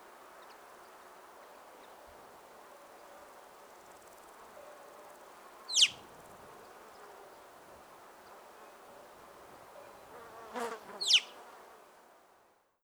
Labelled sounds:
Alpine Chough (Pyrrhocorax graculus)
- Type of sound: seconds